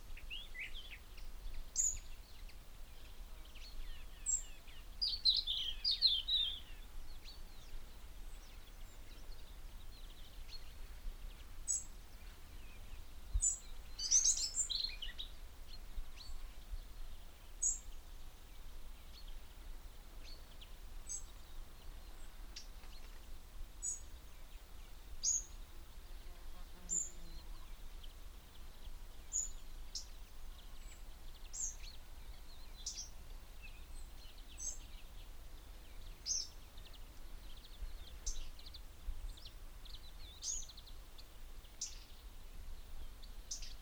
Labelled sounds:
European Robin (Erithacus rubecula)
- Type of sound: call